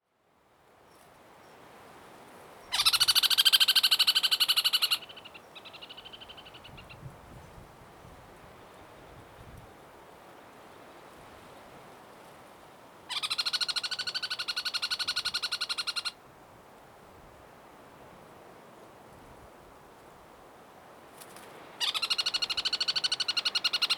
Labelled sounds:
Chatham Parakeet (Cyanoramphus forbesi)
- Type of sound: call
- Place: Little Mangere, Chatham Islands Territory, New Zealand
- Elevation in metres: 0
- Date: 2021-05-07 13:00